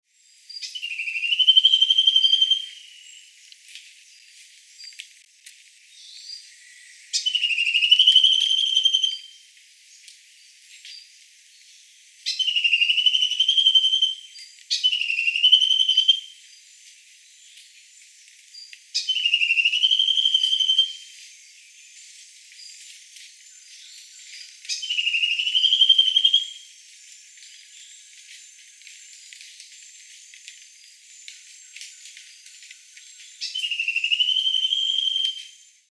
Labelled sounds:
Trilling Gnatwren (Ramphocaenus melanurus)
- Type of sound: song
- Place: middle Bayano River valley, Panama province, Panama
- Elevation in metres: 100
- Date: 2005-06-25
- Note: duet?